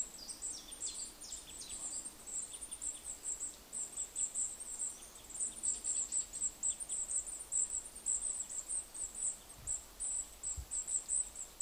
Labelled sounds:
Common Firecrest (Regulus ignicapilla)
- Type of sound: call